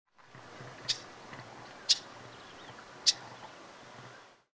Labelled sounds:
Dusky Sunbird (Cinnyris fuscus)
- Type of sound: call
- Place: Spreethoogte Pass, Namibia
- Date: 2016-11-07 9:00
- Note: call in flight